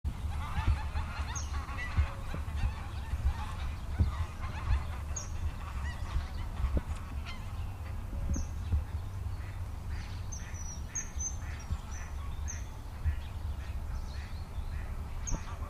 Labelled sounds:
Common Kingfisher (Alcedo atthis)
- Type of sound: alarm call, call
- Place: parque del alamillo, sevilla, andalucía, Spain
- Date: 2014-11-10